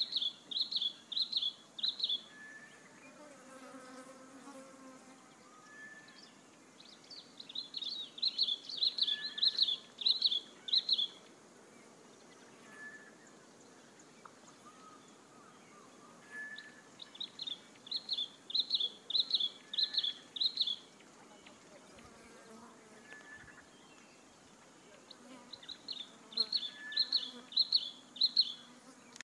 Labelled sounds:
Long-billed Crombec (Sylvietta rufescens)